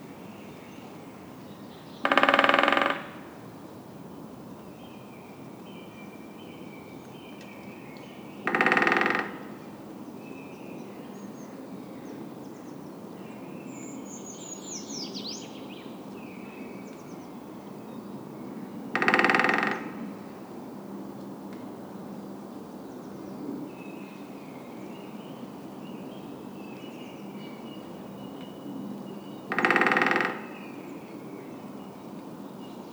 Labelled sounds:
Great Spotted Woodpecker (Dendrocopos major)